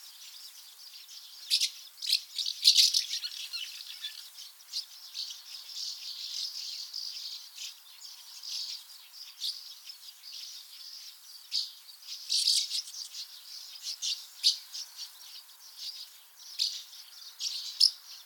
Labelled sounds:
Common House Martin (Delichon urbicum)